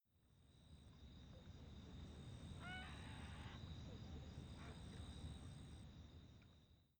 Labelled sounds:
Grey Heron (Ardea cinerea)
- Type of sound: flight call
- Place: Achaia, Western Greece, Peloponnisos Dytiki Ellada ke Ionio, Greece
- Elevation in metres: 0
- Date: 2017-08-04 22:34